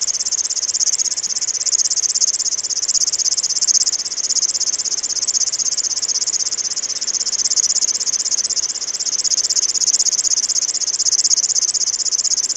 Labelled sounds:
River Warbler (Locustella fluviatilis)
- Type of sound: song